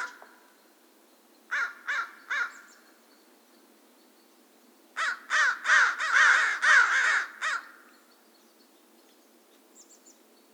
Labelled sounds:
American Crow (Corvus brachyrhynchos)
- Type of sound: call